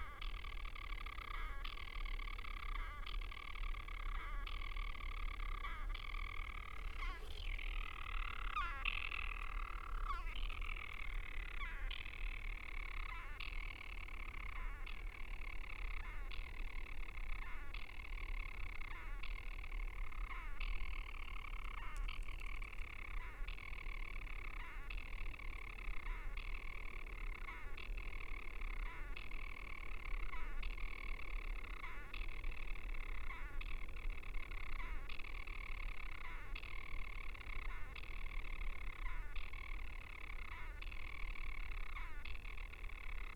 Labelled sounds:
European Storm Petrel (Hydrobates pelagicus)
- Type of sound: song